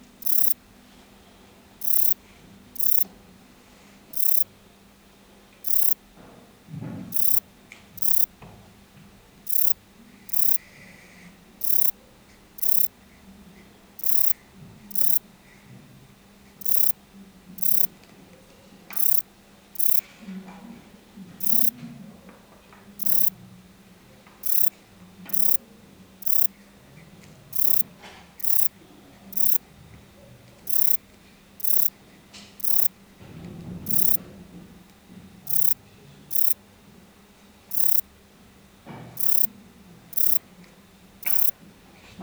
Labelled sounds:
Pterolepis pedata
- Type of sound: calling song
- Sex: male
- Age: adult
- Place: Sardegna, Cagliari, San Priamo, Stagno di Feraxi, Italy
- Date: 1999-08-10 00:00
- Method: studio recording
- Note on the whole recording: Individual: AO, 29°C, social: m